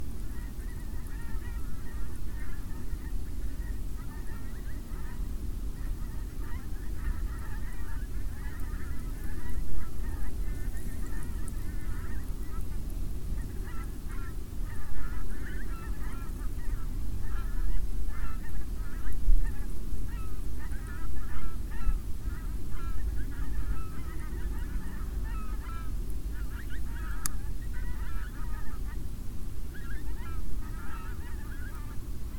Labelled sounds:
Pink-footed Goose (Anser brachyrhynchus)
- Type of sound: call, flight call, nocturnal flight call
- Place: Filey, North Yorkshire, England, United Kingdom
- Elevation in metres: 40
- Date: 2020-10-06 20:15
- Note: Excerpt from recording of a large flock which took almost three minutes to pass over